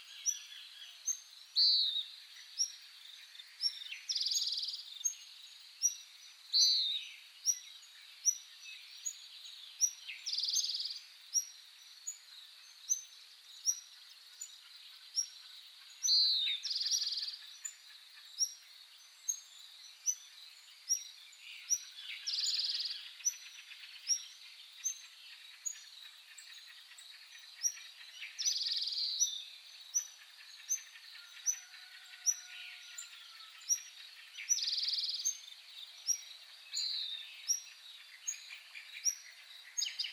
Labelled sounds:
Spotted Towhee (Pipilo maculatus)
- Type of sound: song